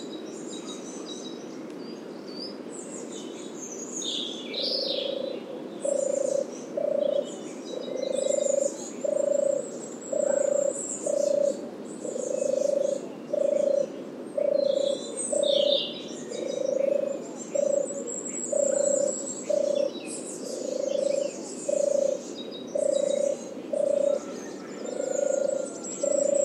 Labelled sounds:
European Turtle Dove (Streptopelia turtur)
- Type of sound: song